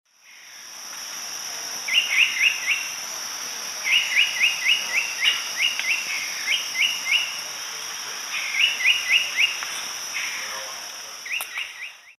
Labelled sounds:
Dwarf Tyrant-Manakin (Tyranneutes stolzmanni)
- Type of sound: call
- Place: Sucumbíos: Cuyabeno Faunistic Reserve, Ecuador
- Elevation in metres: 210